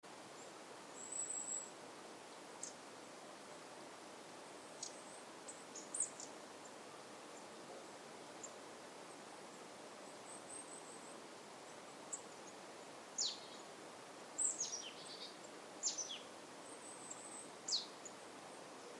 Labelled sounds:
Marsh Tit (Poecile palustris)
- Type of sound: alarm call, call
- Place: Bobingen / Schwettinger -in Bayern, Germany
- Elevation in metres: 516
- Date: 2018-11-10 12:00
- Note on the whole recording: at a little pond at the edge of farmfields ....to mixed forest -- ..recorder was fastened at a laying deadwood place: (( weiherWWNerdbeerfelAmO-ufer1 )) ..this is 30 m beneath: ((place : kusaPOLE-WmitteBUREareal1-A )) .. all birds at this ...and near this... pond in this month -11 2018- now hear here